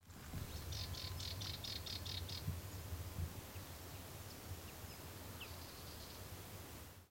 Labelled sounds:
Sardinian Warbler (Curruca melanocephala)
- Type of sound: call
- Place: Alvega e Concavada (near Concavada), Abrantes, Santarém, Portugal
- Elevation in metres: 70
- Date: 2021-01-29 12:00